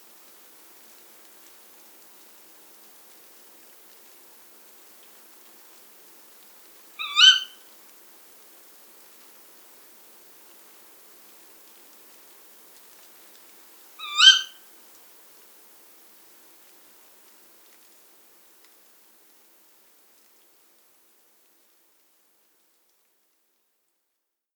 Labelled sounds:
Tawny Owl (Strix aluco)
- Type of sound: call